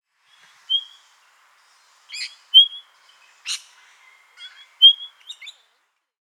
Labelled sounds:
Spotted Pardalote (Pardalotus punctatus)
- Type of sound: song
- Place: Peter Murrell Conservation Area, Tas, Australia
- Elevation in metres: 60
- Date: 2020-11-18 11:30